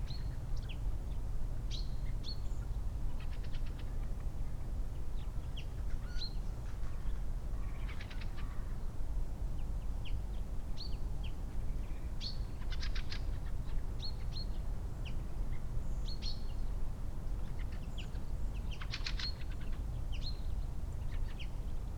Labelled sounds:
Redwing (Turdus iliacus)